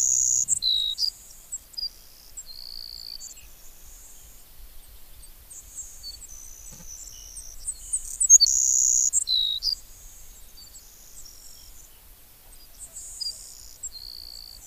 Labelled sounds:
Savannah Sparrow (Passerculus sandwichensis)
- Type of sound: song